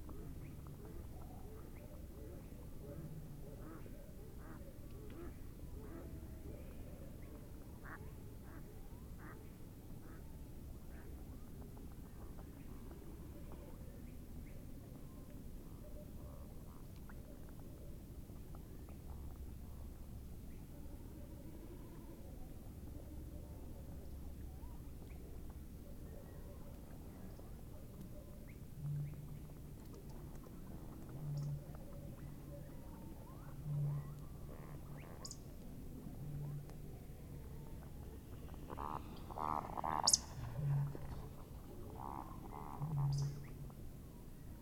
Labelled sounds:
Eurasian Bittern (Botaurus stellaris)
- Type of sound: song